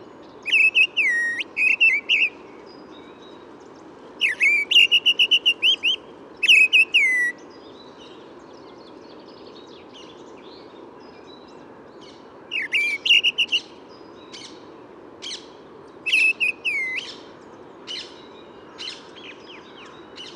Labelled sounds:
Mistle Thrush (Turdus viscivorus)
- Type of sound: song